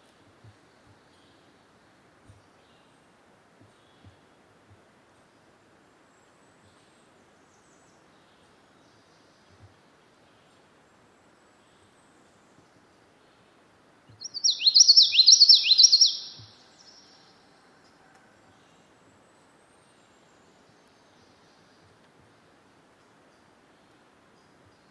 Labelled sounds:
Common Yellowthroat (Geothlypis trichas)
- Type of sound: song